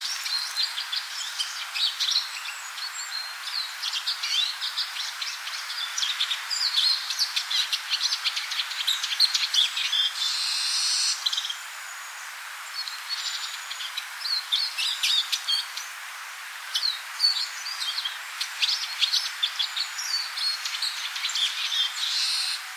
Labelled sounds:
Eurasian Siskin (Spinus spinus)
- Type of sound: song
- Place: Frankfurt am Main, Darmstadt, Hessen, Germany
- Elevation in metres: 150
- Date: 2016-03-09 12:00